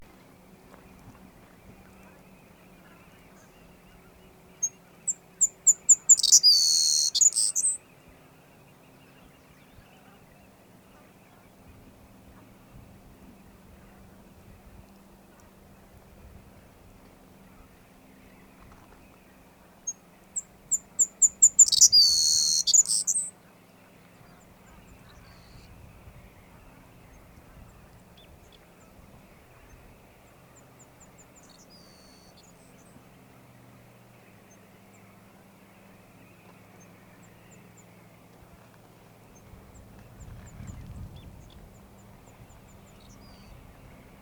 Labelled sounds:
Savannah Sparrow (Passerculus sandwichensis)
- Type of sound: song
- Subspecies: rostratus
- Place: Sonora, Mexico
- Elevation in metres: 0
- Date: 2013-03-16 07:30
- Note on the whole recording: Bird was vocalizing at the edge of Estero Santa Rosa in some sweet mangroves( Maytenus phyllanthoides). It was perched about 5 ft off the ground